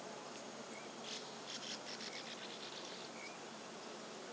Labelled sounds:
Sand Martin (Riparia riparia)
- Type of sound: call, flight call
- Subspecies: riparia
- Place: Knott End-on-Sea, Fylde, Lancashire, England, United Kingdom
- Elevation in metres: 0
- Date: 2017-09-02 10:01